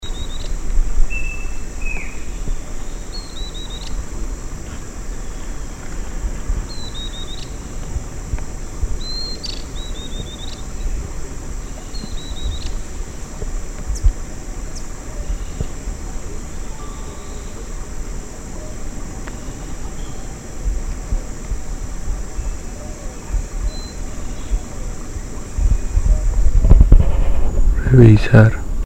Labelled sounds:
Brown-capped Tyrannulet (Ornithion brunneicapillus)
- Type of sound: song
- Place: Bahía Solano, Choco, Colombia
- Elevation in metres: 70
- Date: 2012-11-22 07:00